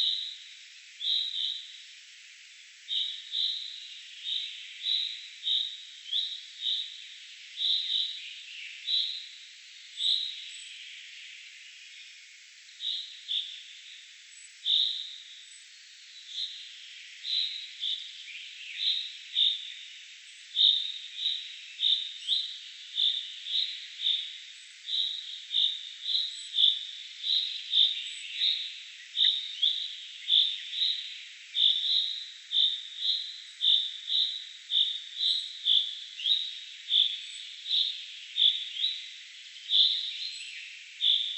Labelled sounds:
Common Chaffinch (Fringilla coelebs)